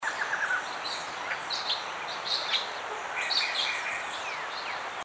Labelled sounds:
Spectacled Parrotlet (Forpus conspicillatus)
- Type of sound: call
- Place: Estacion La Pradera (parte alta), Municipio Don Matias, Antioquia, Colombia
- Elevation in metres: 1550
- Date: 2000-06-19 10:00